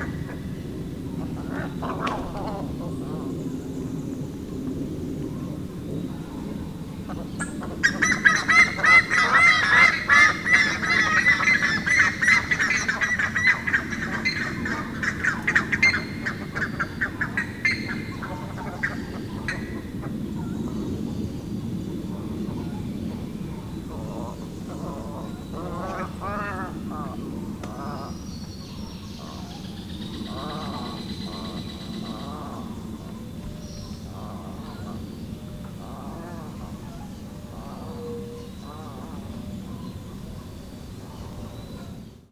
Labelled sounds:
Buff-necked Ibis (Theristicus caudatus)